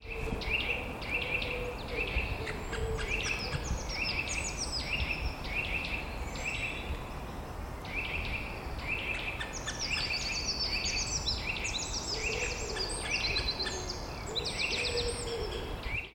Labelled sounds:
Middle Spotted Woodpecker (Dendrocoptes medius)
- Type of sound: call
- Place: Berlin, Berlin, Germany
- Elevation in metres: 70
- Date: 2010-04-15 00:00
- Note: Keckern